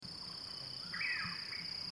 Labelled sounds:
Blue Pitta (Hydrornis cyaneus)
- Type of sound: call
- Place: Kaeng Krachan National Park, Thailand
- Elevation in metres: 850
- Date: 2017-03-14 07:30